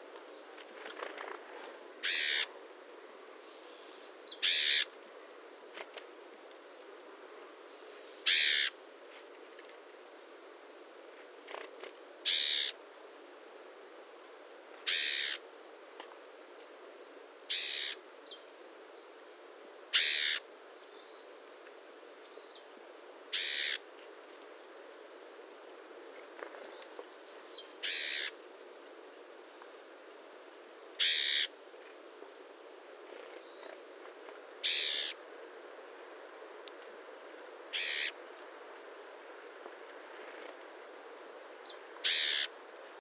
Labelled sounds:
Black-capped Gnatcatcher (Polioptila nigriceps)
- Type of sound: call
- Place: Montosa Canyon, Santa Cruz Co., Arizona, United States
- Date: 2009-01-02 10:35
- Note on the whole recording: calls from a male bird in response to playback of female call